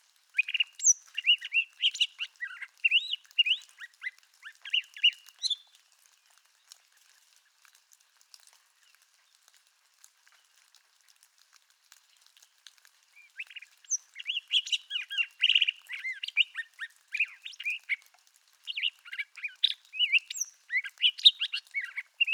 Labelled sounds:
Curve-billed Thrasher (Toxostoma curvirostre)
- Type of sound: song